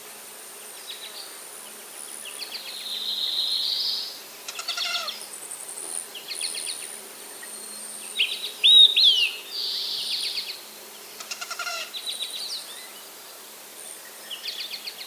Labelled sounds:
Rufous Hummingbird (Selasphorus rufus)
- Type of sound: display
- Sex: male
- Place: Fort Flagler State Park, Marrowstone, Jefferson County, Washington, United States
- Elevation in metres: 40
- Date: 2021-05-22 10:00